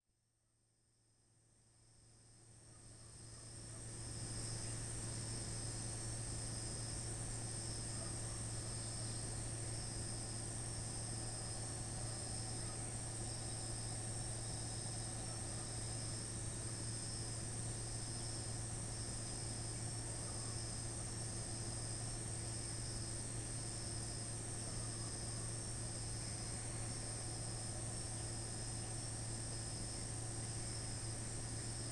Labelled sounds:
Middle American Screech Owl (Megascops guatemalae)
- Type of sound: song
- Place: Las Marias, Gracias a Dios Department, Honduras
- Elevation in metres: 150
- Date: 2021-03-26 03:00